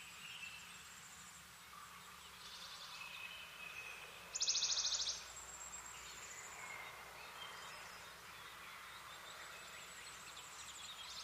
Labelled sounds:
Western Bonelli's Warbler (Phylloscopus bonelli)
- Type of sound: song